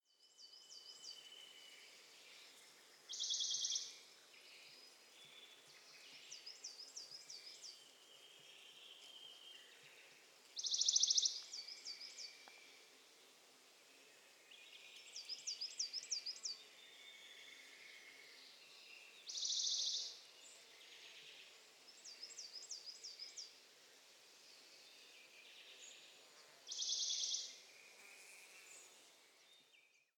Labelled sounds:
Western Bonelli's Warbler (Phylloscopus bonelli)
- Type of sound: song
- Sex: male
- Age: adult
- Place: Baix Camp (near Riudecols), Tarragona, Catalunya, Spain
- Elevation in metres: 320
- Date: 2020-05-03 13:00